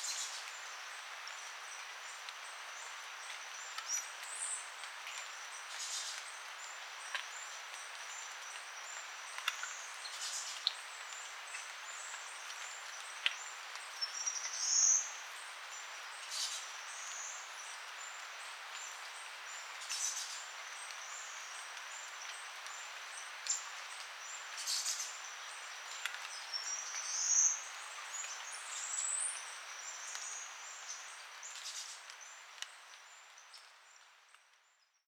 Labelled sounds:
Ochre-breasted Tanager (Chlorothraupis stolzmanni)
- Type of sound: call